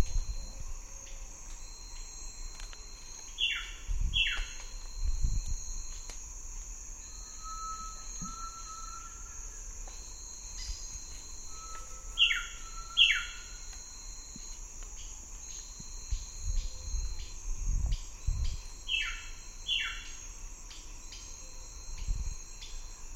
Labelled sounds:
Buff-breasted Wren (Cantorchilus leucotis)
- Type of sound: song